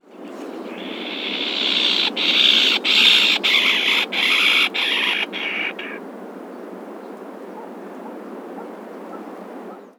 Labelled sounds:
Black Rail (Laterallus jamaicensis)
- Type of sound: call
- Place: Humedal Río Elqui (near La Serena), Elqui Province, Coquimbo, Chile
- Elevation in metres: 0
- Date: 2022-03-27 09:00